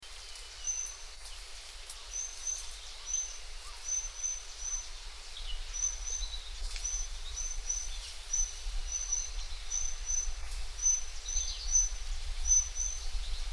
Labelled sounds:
Short-billed Minivet (Pericrocotus brevirostris)
- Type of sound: call
- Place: Dzulekie, Kohima, Nagaland, India
- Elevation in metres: 1700
- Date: 2015-05-07 08:30